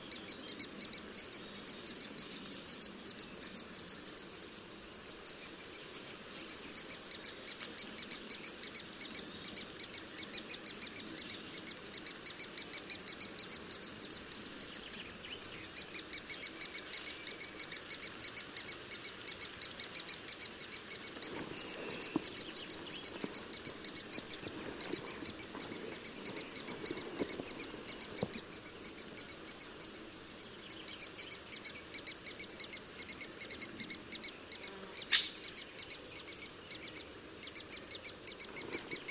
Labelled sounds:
Great Spotted Woodpecker (Dendrocopos major)
- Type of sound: begging call